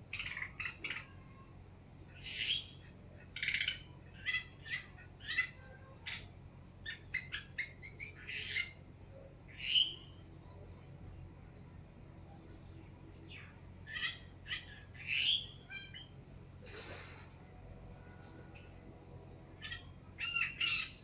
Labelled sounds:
Yellow-rumped Cacique (Cacicus cela)
- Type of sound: song
- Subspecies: cela
- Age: adult
- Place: Leticia, Leticia, Amazonas, Colombia
- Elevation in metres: 94
- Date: 2021-05-26 10:30
- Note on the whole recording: Se encontró al individuo perchado en un arbusto de Guama, en el área del ecotono entre la varzéa y el borde de tierra firme (alta), en la zona urbana de la ciudad de Leticia, Amazonas